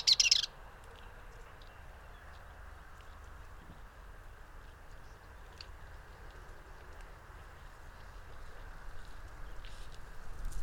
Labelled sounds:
Sardinian Warbler (Curruca melanocephala)
- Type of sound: song